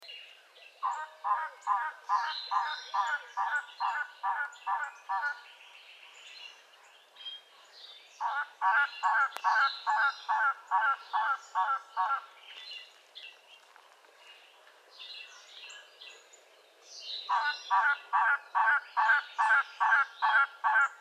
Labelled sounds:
Elegant Trogon (Trogon elegans)
- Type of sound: song
- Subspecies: ambiguus
- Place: Reserva Ecológica Sierra de San Juan--La Noria, Nayarit, Mexico
- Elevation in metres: 1300
- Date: 2019-04-26 07:53
- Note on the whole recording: male from the crown of an oak tree, 12-15 m up; two others audible in the background